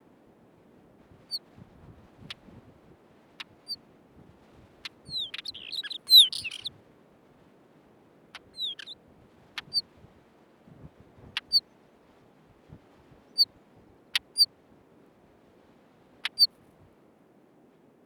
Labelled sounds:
Northern Wheatear (Oenanthe oenanthe)
- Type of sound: call
- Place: Islay (near Kilchoman), Argyll and Bute Council, Scotland, United Kingdom
- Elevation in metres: 20
- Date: 2018-05-25 08:30